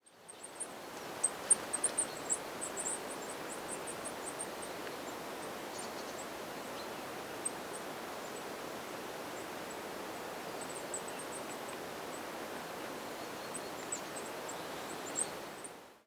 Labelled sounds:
Goldcrest (Regulus regulus)
- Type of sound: call
- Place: Sääre, Torgu vald, Saaremaa, Estonia
- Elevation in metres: 10
- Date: 2023-10-24 08:00